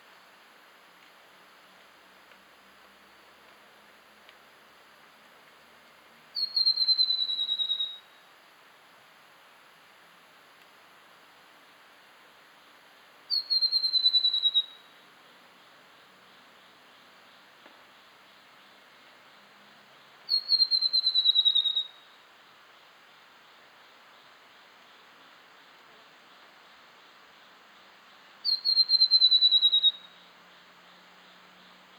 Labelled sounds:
Grey-throated Babbler (Stachyris nigriceps)
- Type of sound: song